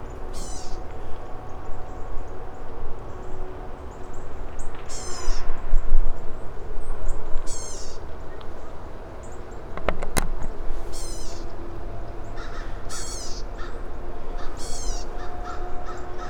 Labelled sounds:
House Wren (Troglodytes aedon)
- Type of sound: call
- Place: 5 (near Homer), Claiborne Parish, Louisiana, United States
- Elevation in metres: 100
- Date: 2013-12-17 09:17
- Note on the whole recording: Thin, GRCA-like call sometimes given. Forestry work in background